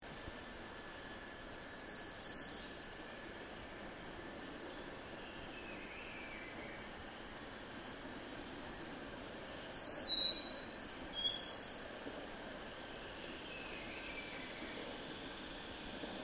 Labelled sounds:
White-throated Jungle Flycatcher (Vauriella albigularis)
- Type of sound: song
- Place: Negros; Mt. Canlaon, Philippines
- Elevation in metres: 900
- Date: 2010-04-30
- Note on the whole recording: Previously published on AVoCet as AV10730. Certainty: 100%. ID determined by: not specifically indicated; recordist normally sees birds recorded and indicates if any question. GPS: estimate from Google Earth